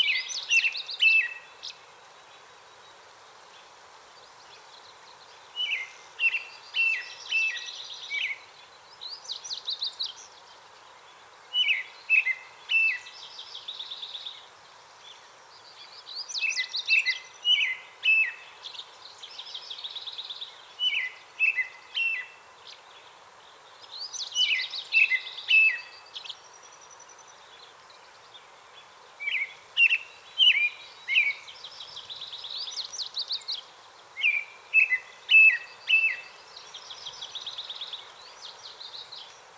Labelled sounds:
American Robin (Turdus migratorius)
- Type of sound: song